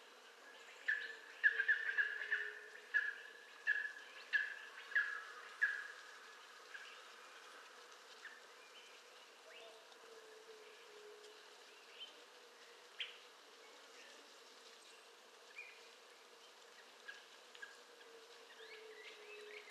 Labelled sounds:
Rufous-bellied Chachalaca (Ortalis wagleri)
- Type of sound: call